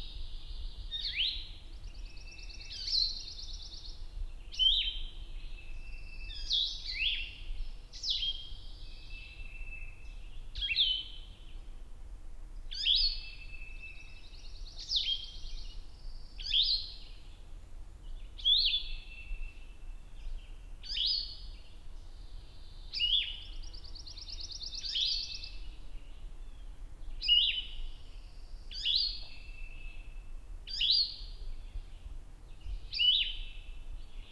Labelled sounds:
Blue-headed Vireo (Vireo solitarius)
- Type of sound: song